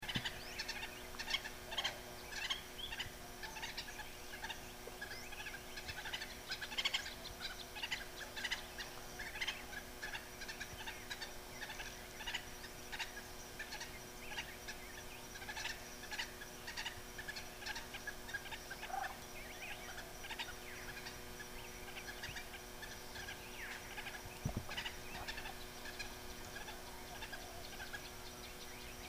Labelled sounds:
Black-headed Woodpecker (Picus erythropygius)
- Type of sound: call
- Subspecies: erythropygius
- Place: Sorng Rokavorn Community Forest, Oddar Meanchey Province, Cambodia
- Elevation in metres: 60
- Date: 2010-11-27 06:45